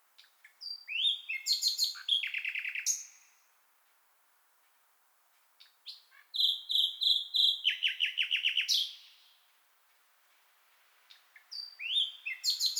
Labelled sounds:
Common Nightingale (Luscinia megarhynchos)
- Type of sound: song